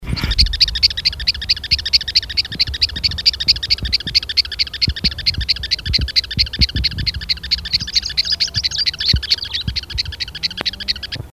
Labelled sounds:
Campo Miner (Geositta poeciloptera)
- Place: Tapira, Minas Gerais State, Brazil
- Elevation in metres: 1000
- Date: 2005-08-28 08:00
- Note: display flight song